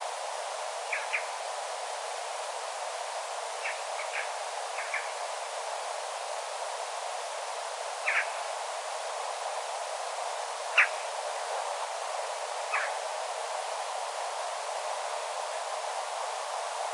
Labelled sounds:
Western Jackdaw (Coloeus monedula)
- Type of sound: call
- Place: Siebentischwald, Augsburg, Bavarian Swabia, Bavaria, Germany
- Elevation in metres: 500
- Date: 2014-12-15 16:30